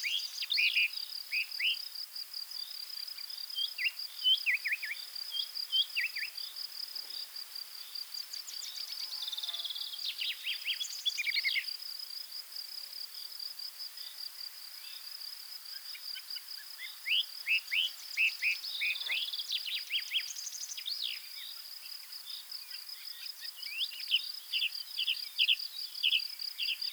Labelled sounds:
Song Thrush (Turdus philomelos)
- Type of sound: song